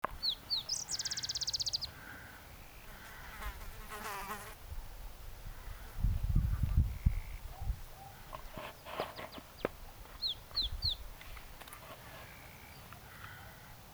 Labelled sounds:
White-bellied Sunbird (Cinnyris talatala)
- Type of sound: call
- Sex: male
- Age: adult
- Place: Leeuberg Wes, Ferreira, Free State, South Africa
- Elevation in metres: 1500
- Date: 2021-08-08 10:30